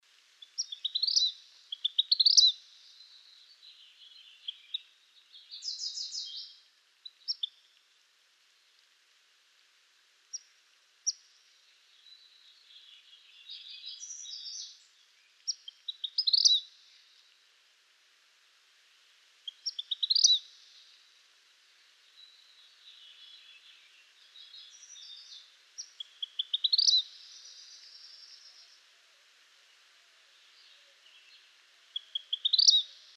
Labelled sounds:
Vermilion Flycatcher (Pyrocephalus obscurus)
- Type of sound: call, song
- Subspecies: flammeus
- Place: San Bernardino National Wildlife Refuge, Cochise County, Arizona, United States
- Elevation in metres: 1100
- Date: 2015-05-25 09:37
- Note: singing from a perch fairly high in a cottonwood near its nest